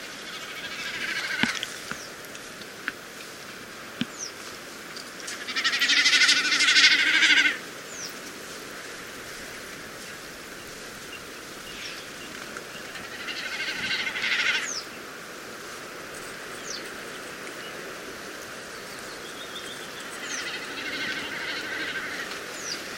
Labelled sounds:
Common Snipe (Gallinago gallinago)
- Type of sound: flight call
- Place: Sagelvvatn, Balsfjord, Troms, Norway
- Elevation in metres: 90
- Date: 2013-05-26 09:00
- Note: Filtered in Audacity